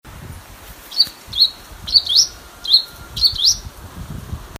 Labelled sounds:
Patagonian Sierra Finch (Phrygilus patagonicus)
- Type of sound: song
- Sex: male
- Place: Parque Nacional Chiloe, Chiloe, X Región, Chile
- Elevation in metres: 10
- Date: 2016-12-31 16:00
- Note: Song fragment from bird about 15ft away in forest. Amplified and 96hz high pass filter with Audacity